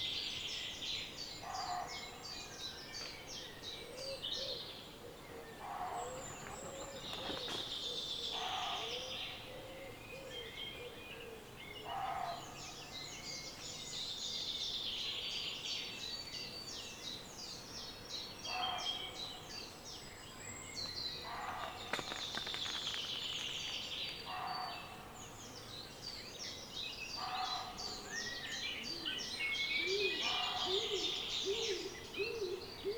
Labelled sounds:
Stock Dove (Columba oenas)
- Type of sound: song